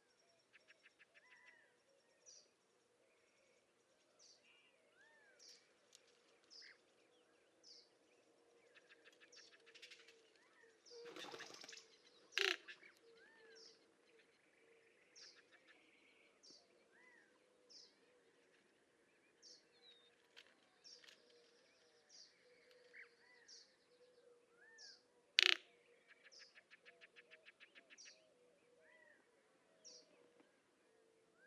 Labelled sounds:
Greater Roadrunner (Geococcyx californianus)
- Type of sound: bill rattle